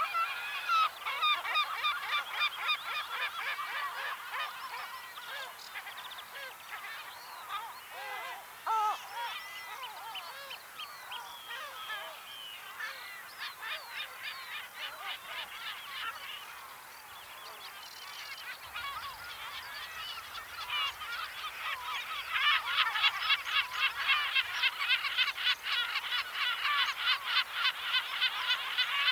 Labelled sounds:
Lesser Black-backed Gull (Larus fuscus)